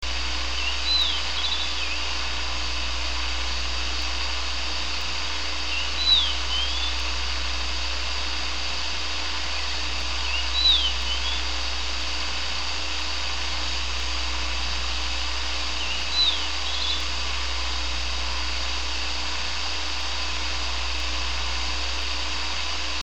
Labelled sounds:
Variable Oriole (Icterus pyrrhopterus)
- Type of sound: song
- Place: Praia do Gamela, Sirinhaém, Pernambuco, Brazil
- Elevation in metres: 0
- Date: 2007-01-16 7:30